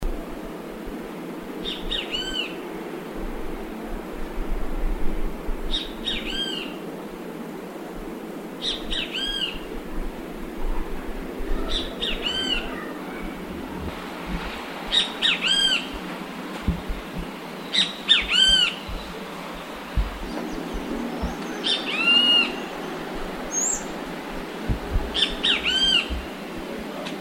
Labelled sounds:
Great Kiskadee (Pitangus sulphuratus)
- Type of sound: call, song
- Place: Interlagos, São Paulo, Brazil
- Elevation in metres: 800
- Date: 2010-10-03 09:00